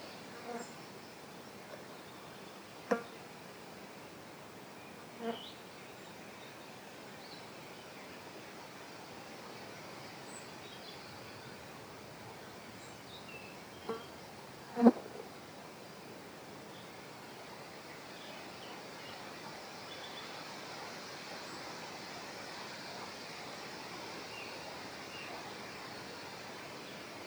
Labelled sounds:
Spotted Flycatcher (Muscicapa striata)
- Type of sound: call